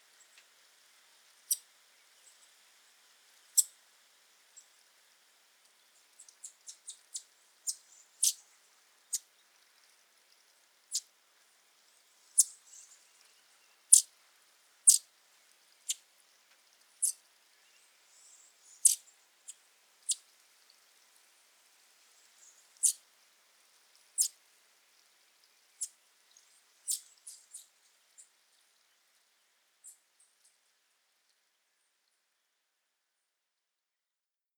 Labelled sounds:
Bananaquit (Coereba flaveola)
- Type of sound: call